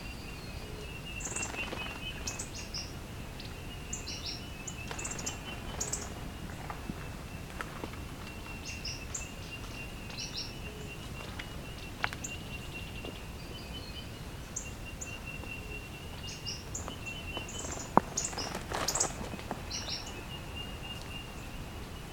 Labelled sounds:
Santa Marta Mountain Tanager (Anisognathus melanogenys)
- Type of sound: call, flight call
- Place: San Lorenzo road, Santa Marta mountains, Magdalena, Colombia
- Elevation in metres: 2200
- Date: 2016-04-04 07:30